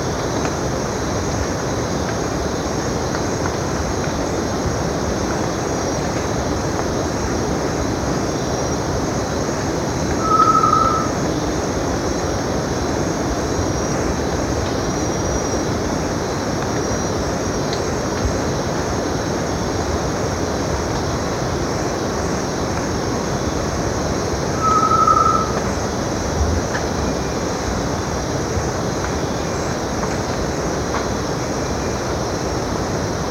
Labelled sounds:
Grey Tinamou (Tinamus tao)
- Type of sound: female song